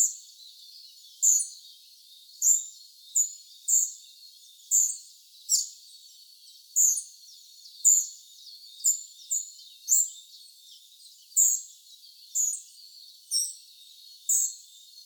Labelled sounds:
Spotted Flycatcher (Muscicapa striata)
- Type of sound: song